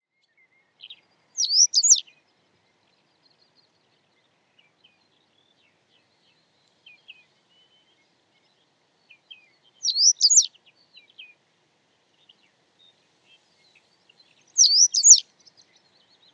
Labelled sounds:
Citrine Wagtail (Motacilla citreola)
- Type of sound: song
- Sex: male
- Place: Storavan, Stöcke, Umeå Municipality, Västerbottens län, Sweden
- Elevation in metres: 10
- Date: 2023-05-29 12:00